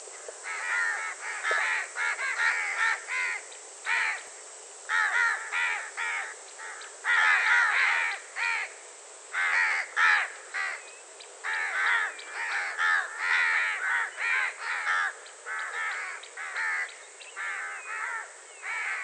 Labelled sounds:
House Crow (Corvus splendens)
- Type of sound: call, flight call
- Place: Malindi, Malindi, Kilifi County, Kenya
- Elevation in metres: 10
- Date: 2022-04-22 08:30
- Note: calls of a flock of birds in the air